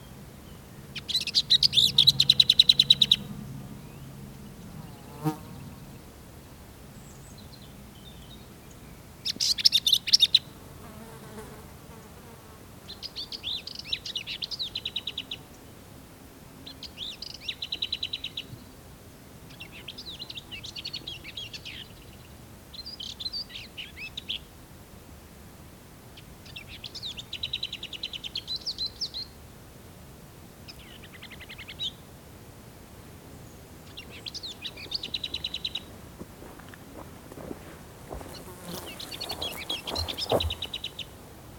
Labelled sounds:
Lesser Whitethroat (Curruca curruca)
- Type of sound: song
- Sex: male
- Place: Arrondissement de Castellane (near Vergons), Alpes-de-Haute-Provence, Provence-Alpes-Côte d'Azur, France
- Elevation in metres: 1700
- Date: 2022-05-13 09:30